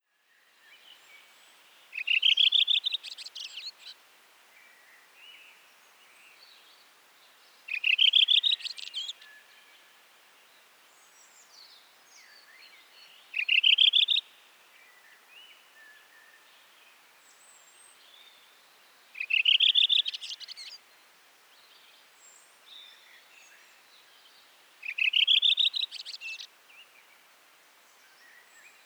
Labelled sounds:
Redwing (Turdus iliacus)
- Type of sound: song
- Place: Väänikvere, Tartu, Tartu County, Estonia
- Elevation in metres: 60
- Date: 2022-04-13 07:30